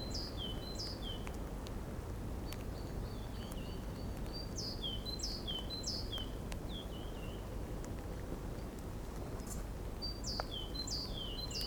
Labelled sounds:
Great Tit (Parus major)
- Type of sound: song